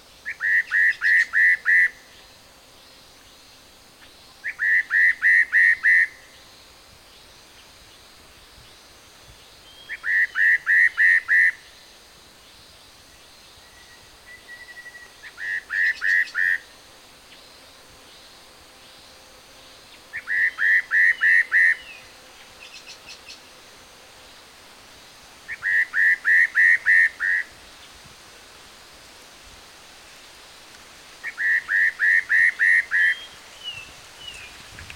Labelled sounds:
Spot-breasted Parrotbill (Paradoxornis guttaticollis)
- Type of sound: call